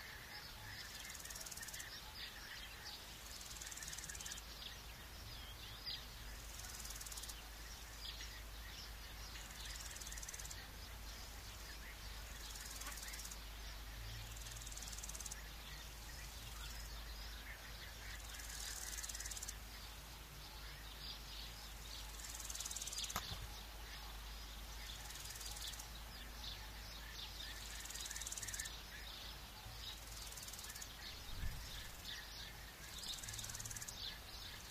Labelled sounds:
European Bee-eater (Merops apiaster)